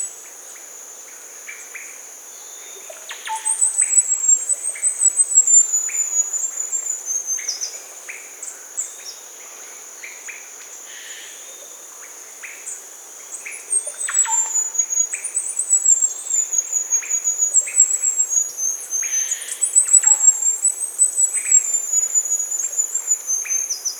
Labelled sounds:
Golden-eyed Flowerpiercer (Diglossa glauca)
- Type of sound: song